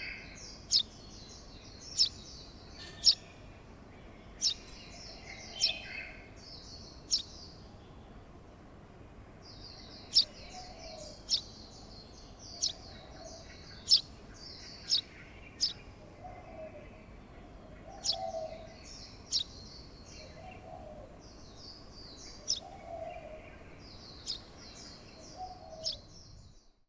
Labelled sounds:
Eurasian Tree Sparrow (Passer montanus)
- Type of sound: call